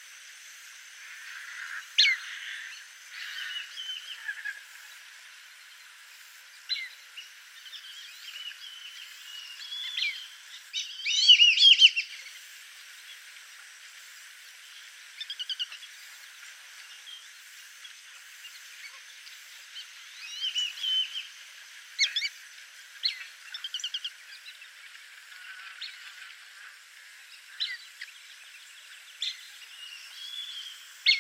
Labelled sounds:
Black-bellied Whistling Duck (Dendrocygna autumnalis)
- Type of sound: call